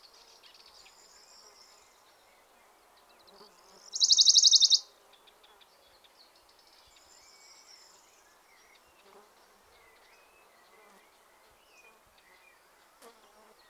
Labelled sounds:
Western Bonelli's Warbler (Phylloscopus bonelli)
- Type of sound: song